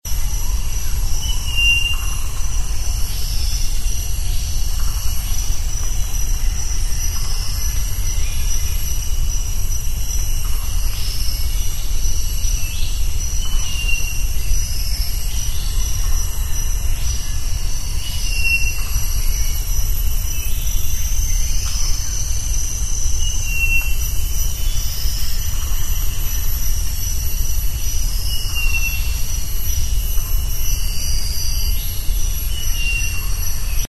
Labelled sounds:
Rufous-winged Philentoma (Philentoma pyrhoptera)
- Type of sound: song
- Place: Sungai Wain Protection Forest, East Kalimantan, Borneo, Indonesia
- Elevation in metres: 50
- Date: 2005-04-29
- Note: Morning. Primary forest in unburned part